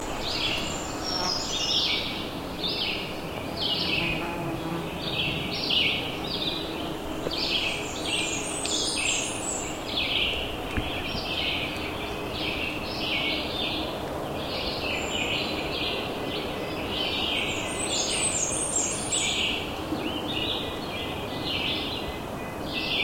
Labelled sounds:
Red-eyed Vireo (Vireo olivaceus)
- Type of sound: song
- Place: Echo Lake/Route 41 boat launch, Mount Vernon, Kennebec County, Maine, United States
- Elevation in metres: 100
- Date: 2017-06-12 09:28